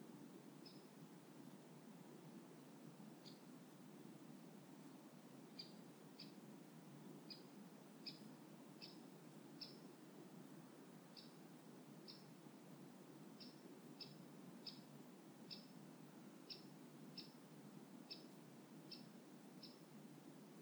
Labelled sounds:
Great Spotted Woodpecker (Dendrocopos major)
- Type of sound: alarm call